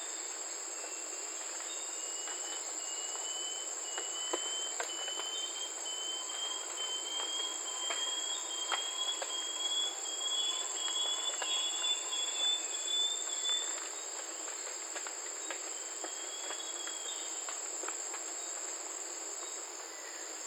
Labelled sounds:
Banded Antbird (Dichrozona cincta)
- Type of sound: song